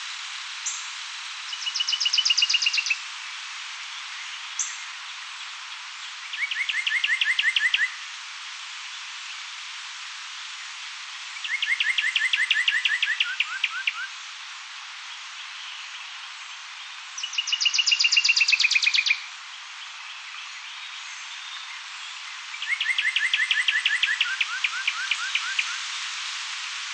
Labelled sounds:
Northern Cardinal (Cardinalis cardinalis)
- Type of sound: song
- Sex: male
- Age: adult
- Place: Norman, Cleveland County, Oklahoma, United States
- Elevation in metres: 340
- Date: 2020-05-02 06:30
- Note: High and low pass filtered (1000, 8000 Hz respectively, 48 dB), and amplified to new peak amplitude of 0.0 in Audacity. Recording equipment: Marantz Solid State Recorder PMD561, Sennheiser Shotgun Microphone MKE 600